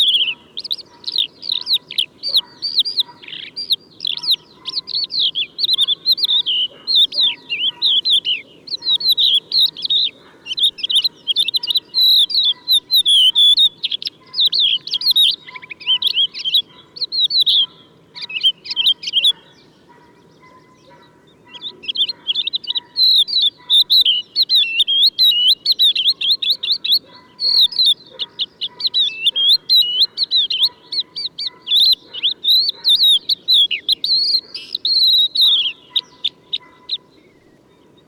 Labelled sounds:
Crested Lark (Galerida cristata)
- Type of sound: song